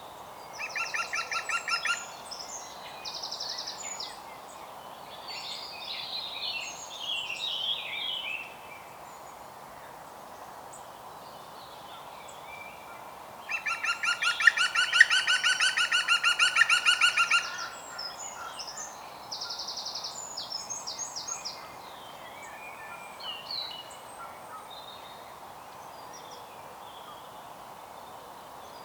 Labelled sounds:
European Green Woodpecker (Picus viridis)